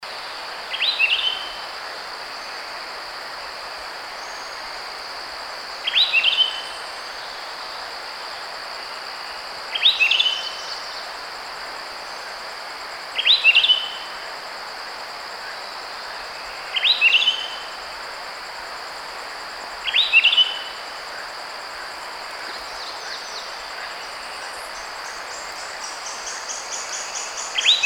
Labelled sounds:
Grey-breasted Wood Wren (Henicorhina leucophrys)
- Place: Cusuco National Park, Honduras
- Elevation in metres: 1850
- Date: 2021-05-30 06:00